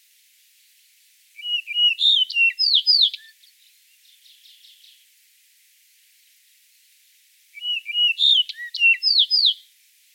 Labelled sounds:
Yellow-breasted Bunting (Emberiza aureola)
- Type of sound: song